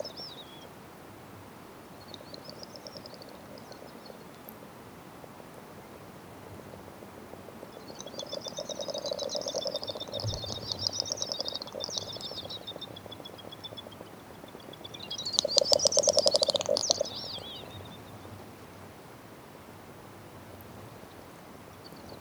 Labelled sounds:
Great Snipe (Gallinago media)
- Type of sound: song